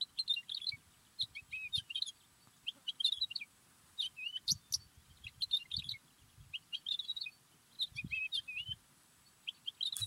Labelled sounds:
Melodious Lark (Mirafra cheniana)